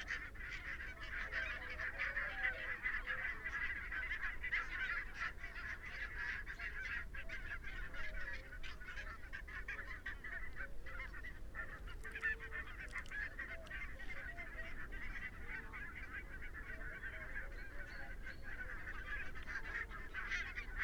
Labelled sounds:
Barnacle Goose (Branta leucopsis)